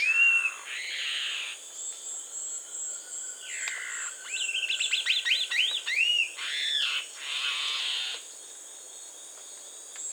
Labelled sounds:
Lunulated Antbird (Oneillornis lunulatus)
- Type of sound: song